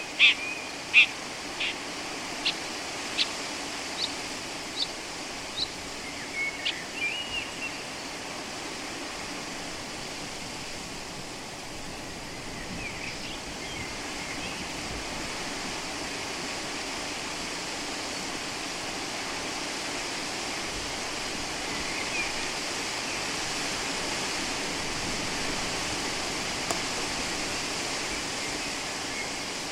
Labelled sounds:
Red-backed Shrike (Lanius collurio)